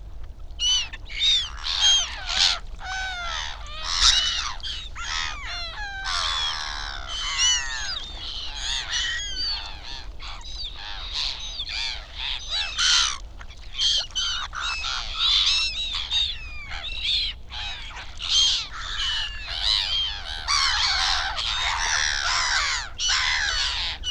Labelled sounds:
Black-headed Gull (Chroicocephalus ridibundus)
- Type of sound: Different vocalizations
- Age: adult, juvenile
- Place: Praia de Xastelas, Arousa, Galicia, Spain
- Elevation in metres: 0
- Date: 2022-12-04 16:00
- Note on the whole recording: A group about one hundred Black-headed gulls calling and feeding on the shore